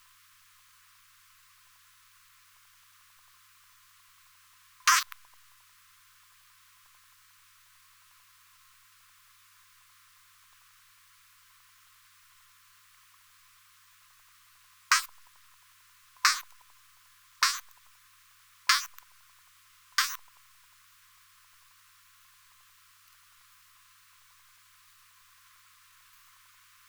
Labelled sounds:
More-modest Plump Bush-cricket (Isophya modestior)
- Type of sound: calling song